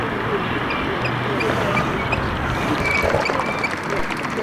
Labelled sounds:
Little Grebe (Tachybaptus ruficollis)
- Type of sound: alarm call
- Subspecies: ruficollis
- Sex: female, male
- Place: Howth Port (near Dublin), Fingal, County Dublin, Ireland
- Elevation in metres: 0
- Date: 2017-01-24 08:30
- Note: two ad. in breeding plumage in sudden burst of flight after being chased by a seal, giving short alarm notes, not clear whether the longer notes in exactly the same pitch at 0:02.8 and 0:03.2 are also given by these birds or are ambient noise